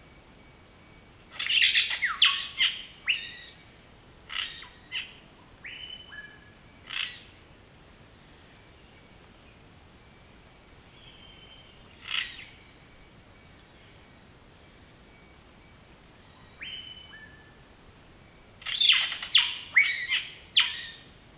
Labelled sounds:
Tooth-billed Bowerbird (Scenopoeetes dentirostris)
- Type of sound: song